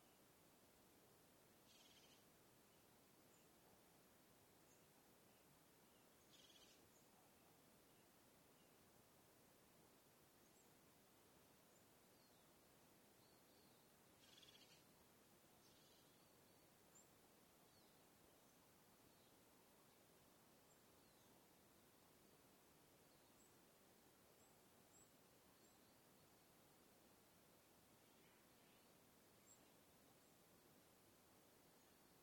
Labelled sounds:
European Crested Tit (Lophophanes cristatus)
- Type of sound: alarm call, call
- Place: Malvalette, Haute-Loire, Auvergne-Rhône-Alpes, France
- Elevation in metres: 550
- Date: 2019-01-01 15:00
- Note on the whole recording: 5 crested tits eating with a male firecrest, 4 to 10 meters from me. The group is calm, moving slowly in small bushes. Tits and the firecrest respond each others with some light 'tiii'. Recording slightly edited, soft noise reduction (6dB)